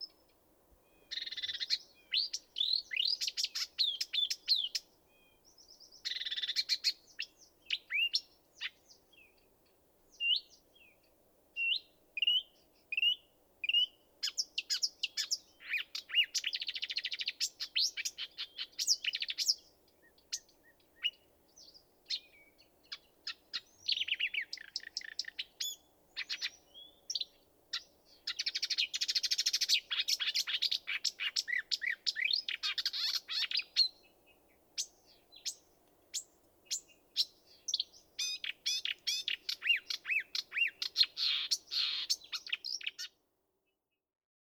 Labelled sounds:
Marsh Warbler (Acrocephalus palustris)
- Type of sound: song